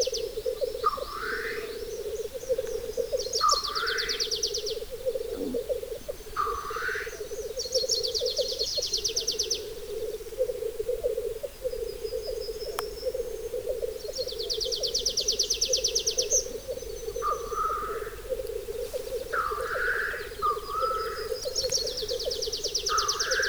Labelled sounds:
Tree Pipit (Anthus trivialis)
- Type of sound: song